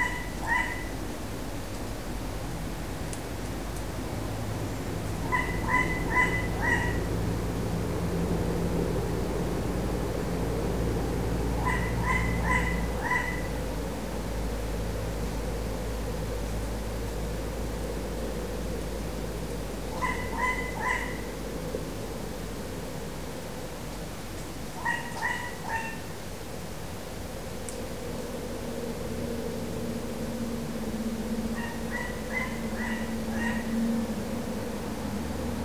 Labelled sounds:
Long-eared Owl (Asio otus)
- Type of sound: call